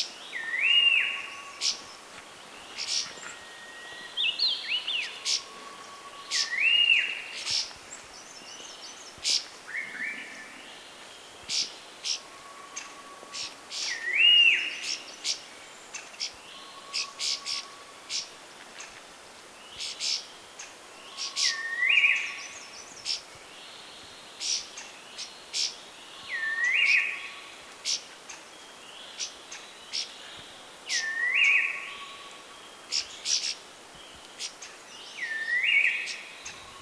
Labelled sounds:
Chestnut-crowned Laughingthrush (Trochalopteron erythrocephalum)
- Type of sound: song